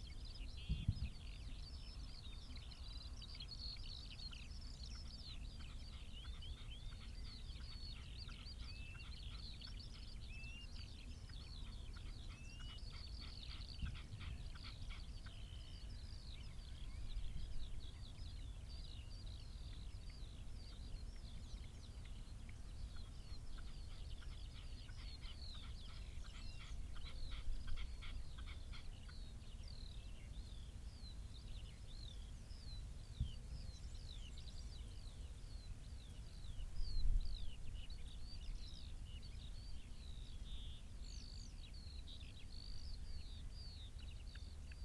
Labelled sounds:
Red-legged Partridge (Alectoris rufa)
- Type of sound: call